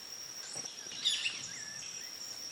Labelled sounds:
Boat-billed Flycatcher (Megarynchus pitangua)
- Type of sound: call
- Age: adult
- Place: Cidelândia, Reserva da Suzano, Maranhão: BR, Brazil
- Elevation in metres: 320
- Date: 2022-12-03 9:30
- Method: in the hand